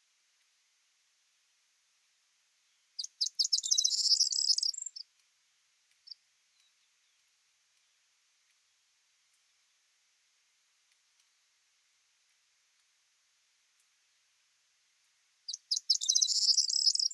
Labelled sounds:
Corn Bunting (Emberiza calandra)
- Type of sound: song